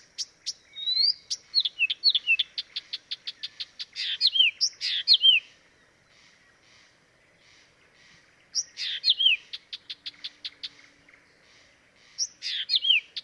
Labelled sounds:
Blyth's Reed Warbler (Acrocephalus dumetorum)
- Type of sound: song